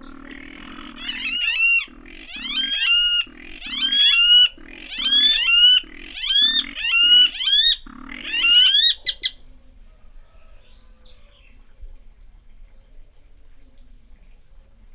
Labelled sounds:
Blackish Rail (Pardirallus nigricans)